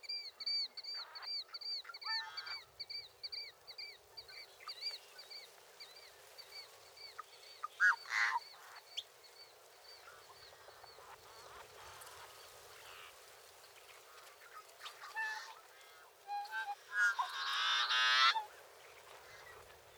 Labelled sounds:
Yellow-headed Blackbird (Xanthocephalus xanthocephalus)
- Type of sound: song